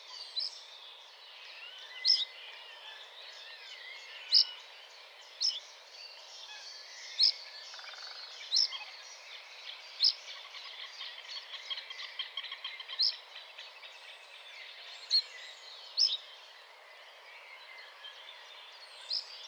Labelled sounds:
Common Reed Bunting (Emberiza schoeniclus)
- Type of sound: slow song, song
- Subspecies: schoeniclus
- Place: Les Bréviaires, Yvelines, Île-de-France, France
- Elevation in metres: 170
- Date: 2019-03-30 07:00